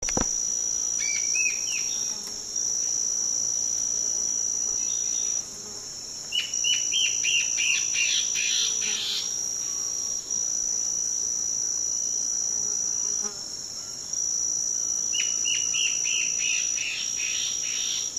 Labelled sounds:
Peruvian Warbling Antbird (Hypocnemis peruviana)
- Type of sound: song
- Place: Ingi-Ande entrance trail, Orito, Putumayo, Colombia
- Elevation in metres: 1000
- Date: 2016-07-24 09:00
- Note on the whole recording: Singing from the edge of a small forest patch bordering pasture